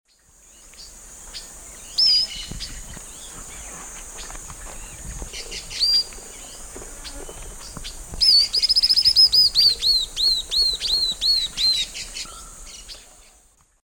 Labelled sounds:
Brown Jacamar (Brachygalba lugubris)
- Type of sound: call, song
- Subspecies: caquetae
- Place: Pastaza: Kapawi area, left bank Río Pastaza, Ecuador
- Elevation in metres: 250